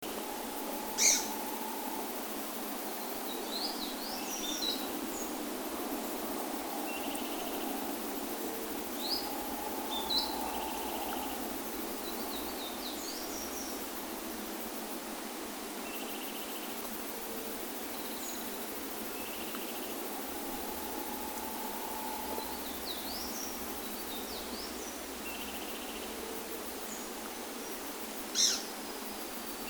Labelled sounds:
Buff-browed Foliage-gleaner (Syndactyla rufosuperciliata)
- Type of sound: call
- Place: Mafra, Santa Catarina, Brazil
- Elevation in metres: 800
- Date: 2016-03-11 07:00